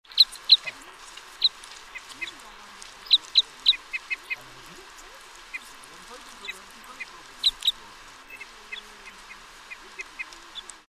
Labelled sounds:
Red Crossbill (Loxia curvirostra)
- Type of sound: call
- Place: Gmina Bukowina Tatrzańska (near Zakopane), tatrzański, małopolskie, Poland
- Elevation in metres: 1000
- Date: 2015-11-15 11:30
- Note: Mostly Ce cohort and in the background silent Ed